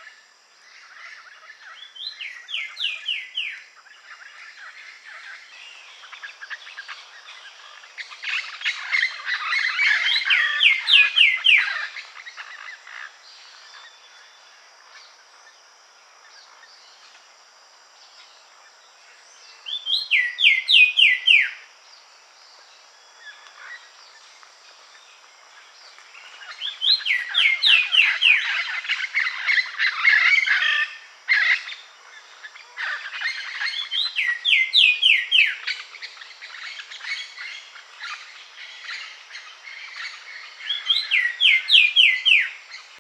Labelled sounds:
Sumichrast's Wren (Hylorchilus sumichrasti)
- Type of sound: song